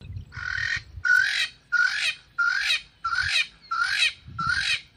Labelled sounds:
Red-necked Spurfowl (Pternistis afer)
- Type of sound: call
- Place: River circuit 1, Tarangire Np, Babati Rural, Manyara Region, Tanzania
- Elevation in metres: 1200
- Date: 2023-03-05 17:01